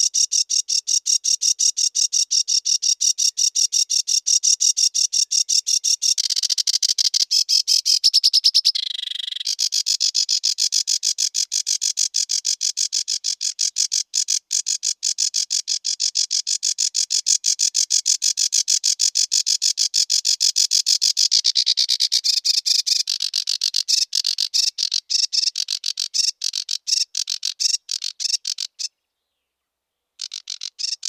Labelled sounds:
Sedge Warbler (Acrocephalus schoenobaenus)
- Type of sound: song